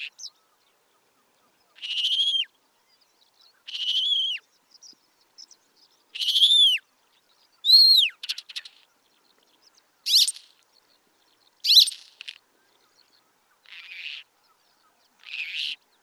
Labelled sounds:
Isabelline Wheatear (Oenanthe isabellina)
- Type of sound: song